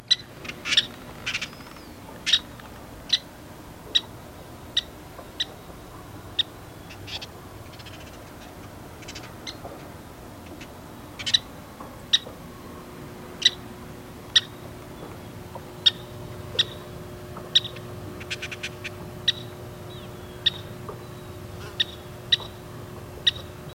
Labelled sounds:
Western Kingbird (Tyrannus verticalis)
- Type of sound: call
- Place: Ethridge, Toole County, Montana, United States
- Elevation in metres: 1100
- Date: 2017-07-04 17:19